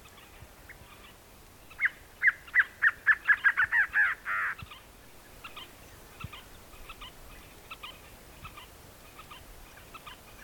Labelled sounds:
Silvery-cheeked Antshrike (Sakesphorus cristatus)
- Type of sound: song